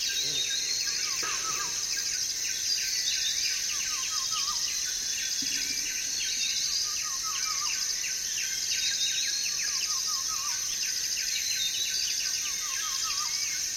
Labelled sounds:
Dark-throated Oriole (Oriolus xanthonotus)
- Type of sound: song